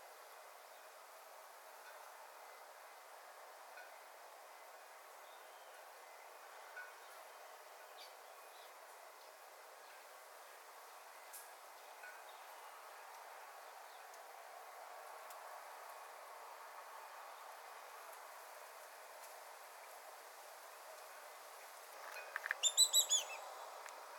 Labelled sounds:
Rufous Crab Hawk (Buteogallus aequinoctialis)
- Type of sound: call